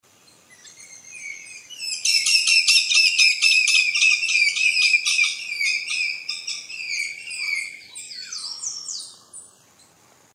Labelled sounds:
Blue-bellied Parrot (Triclaria malachitacea)
- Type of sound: flight call
- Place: Alto Ribeira State Park (PETAR), São Paulo State, Brazil
- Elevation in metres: 550
- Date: 2012-11-06 06:30